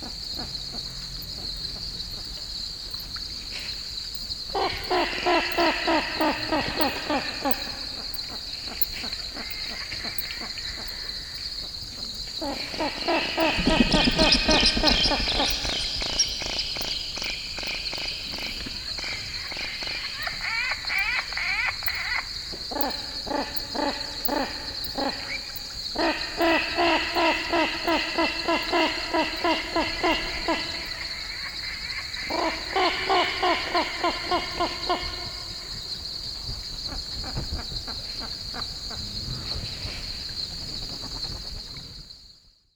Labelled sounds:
Raja Shelduck (Radjah radjah)
- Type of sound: call